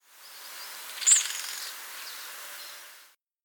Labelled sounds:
Hawfinch (Coccothraustes coccothraustes)
- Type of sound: flight call
- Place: Hägendorf, Olten, Solothurn, Switzerland
- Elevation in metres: 500
- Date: 2017-12-23 09:18